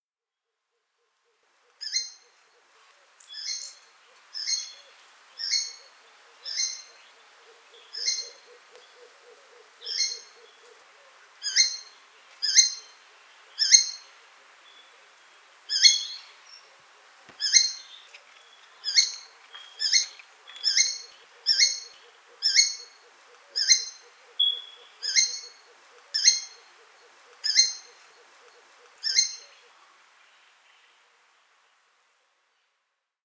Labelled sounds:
Shikra (Accipiter badius)
- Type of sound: call
- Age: adult
- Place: Senegambia Hotel, Serrekunda, The Gambia, Gambia
- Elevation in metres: 0
- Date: 2021-11-21 17:16
- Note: feeding on small bird. Juvenile flew in and took the bird